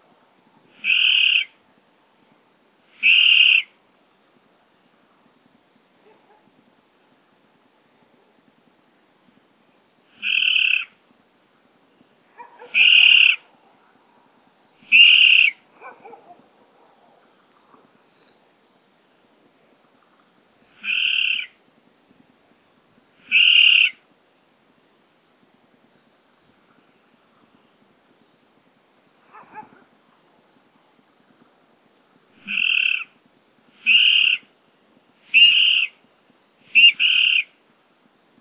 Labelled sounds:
Brown-cheeked Rail (Rallus indicus)
- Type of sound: call